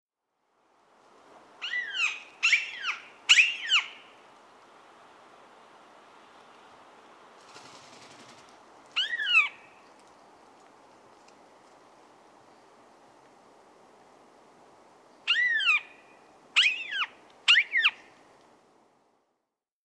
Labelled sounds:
Siberian Jay (Perisoreus infaustus)
- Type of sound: call
- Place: Stor-Bränntjärnmyran, Vindeln Municipality, Västerbottens län, Sweden
- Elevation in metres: 220
- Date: 2020-11-12 11:00
- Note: Single bird perching in tree tops